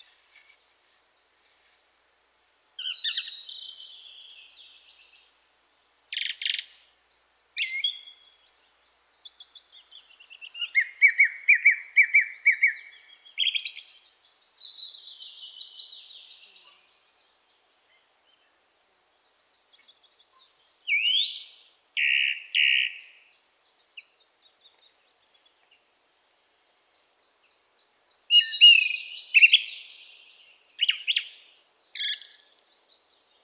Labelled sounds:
Song Thrush (Turdus philomelos)
- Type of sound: song